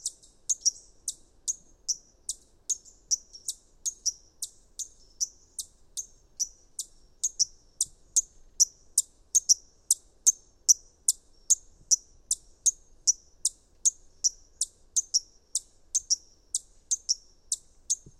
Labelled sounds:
Mexican Violetear (Colibri thalassinus)
- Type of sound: song